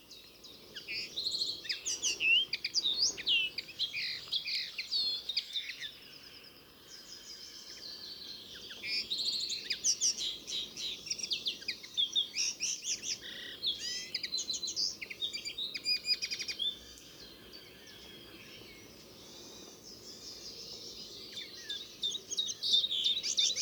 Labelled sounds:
Common Linnet (Linaria cannabina)
- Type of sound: song
- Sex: male
- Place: Helgøya, Ringsaker, Hedmark, Norway
- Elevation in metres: 280
- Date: 2023-05-12 05:07